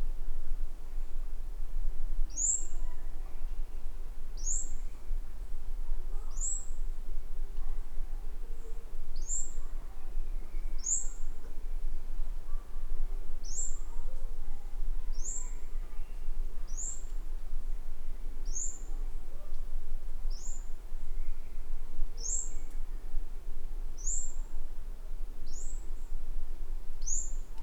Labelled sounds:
Madeira Firecrest (Regulus madeirensis)
- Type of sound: call